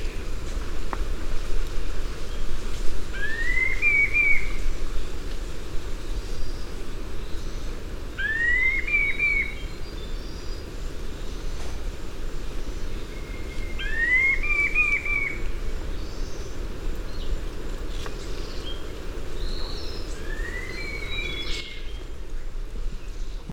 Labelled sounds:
Red-tailed Laughingthrush (Trochalopteron milnei)
- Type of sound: song